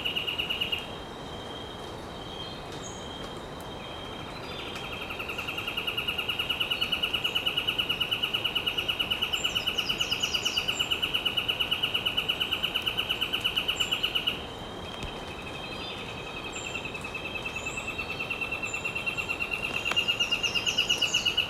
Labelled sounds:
Narino Tapaculo (Scytalopus vicinior)